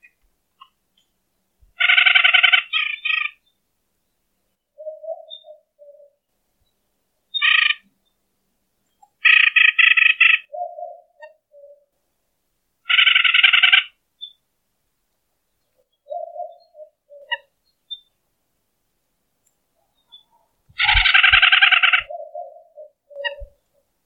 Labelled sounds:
White-breasted Nuthatch (Sitta carolinensis)
- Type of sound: call
- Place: Arivaca Creek, Buenos Aires NWR, Pima County, Arizona, United States
- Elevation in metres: 1100
- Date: 2017-02-05 08:00
- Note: interior subspecies; two birds